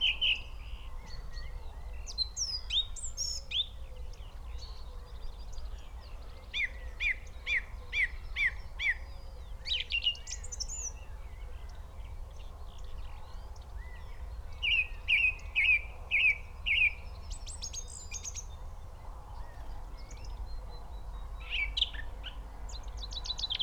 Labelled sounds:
Song Thrush (Turdus philomelos)
- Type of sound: song